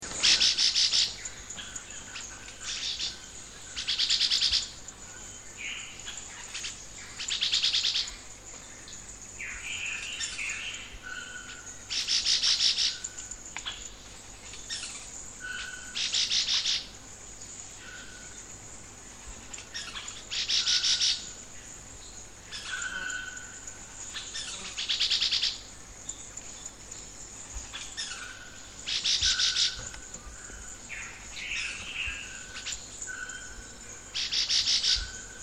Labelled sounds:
Chestnut-bellied Euphonia (Euphonia pectoralis)
- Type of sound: song
- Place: Ubatuba, SP. Folha Seca., Brazil
- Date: 2006-09-22